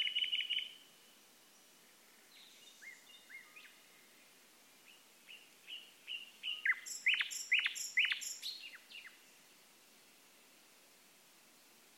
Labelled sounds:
Common Nightingale (Luscinia megarhynchos)
- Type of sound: song